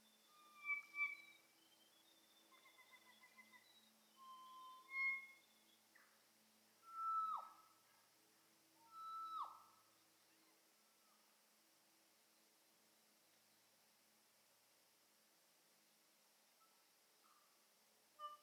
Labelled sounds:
North Island Kokako (Callaeas wilsoni)
- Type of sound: song